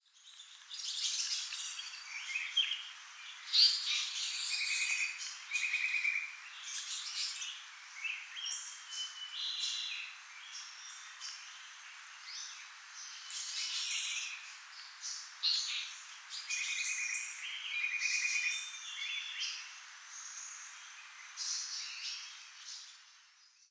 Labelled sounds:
Blyth's Paradise Flycatcher (Terpsiphone affinis)
- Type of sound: song
- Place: Doi Sa Ngo, Chiang Saen District, Chiang Rai, Thailand
- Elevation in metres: 550
- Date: 2021-12-26 10:30